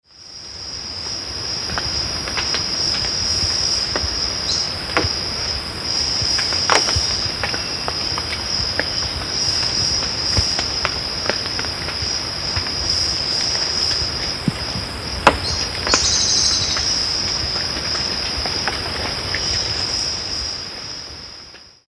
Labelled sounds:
Rufous-browed Tyrannulet (Phylloscartes superciliaris)
- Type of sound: song
- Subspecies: griseocapillus
- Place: Morona-Santiago: w-slope Cord. de Cutucú, Ecuador
- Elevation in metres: 1400
- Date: 2002-08-16 14:03